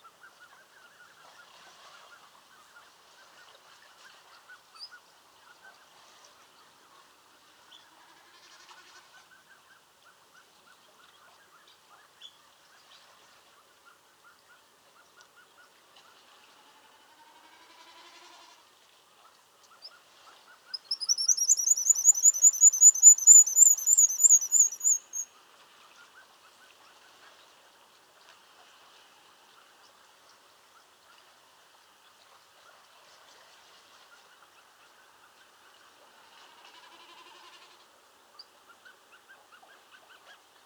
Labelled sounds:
Black Guillemot (Cepphus grylle)